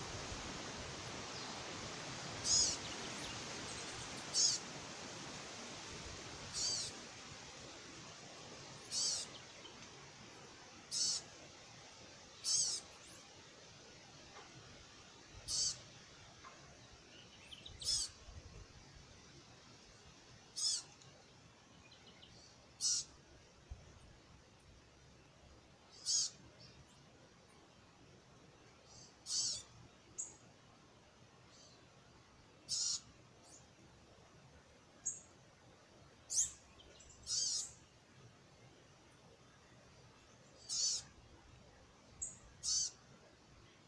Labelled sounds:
Red-legged Honeycreeper (Cyanerpes cyaneus)
- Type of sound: begging call